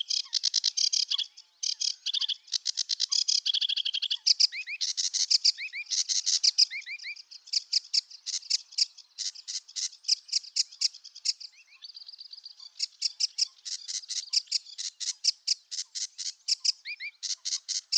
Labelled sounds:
Sedge Warbler (Acrocephalus schoenobaenus)
- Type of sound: song